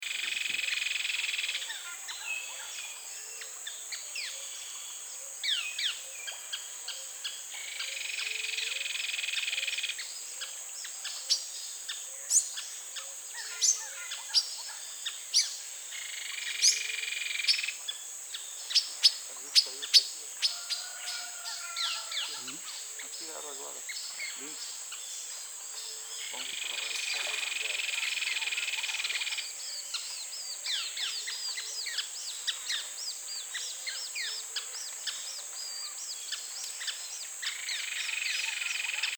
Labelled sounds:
Guianan Streaked Antwren (Myrmotherula surinamensis)
- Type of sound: song
- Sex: male
- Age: adult
- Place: Mucajaí, Roraima, Brazil
- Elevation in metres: 280
- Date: 2022-01-13 16:10